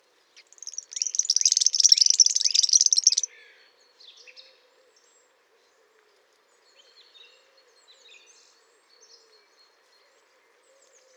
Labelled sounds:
Common Grasshopper Warbler (Locustella naevia)
- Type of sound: subsong
- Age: juvenile
- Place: Gif-sur-Yvette, Essonne, Île-de-France, France
- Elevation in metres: 70
- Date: 2020-07-26 06:00